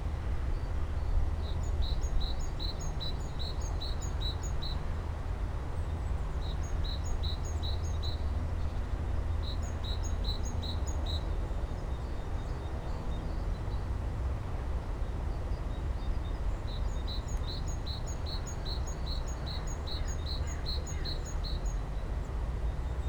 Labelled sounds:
Great Tit (Parus major)
- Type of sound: song